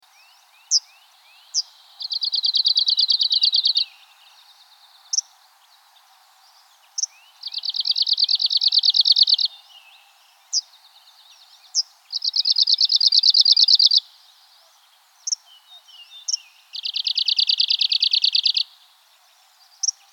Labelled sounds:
Arctic Warbler (Phylloscopus borealis)
- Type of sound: call, song
- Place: ~20km S of Noyabrsk, Yamalo-Nenetskiy Autonomous Okrug, Russia, Russian Federation
- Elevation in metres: 100
- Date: 2009-06-22 01:59
- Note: Cinclus cinclus Dipper-like 'tzit' calls!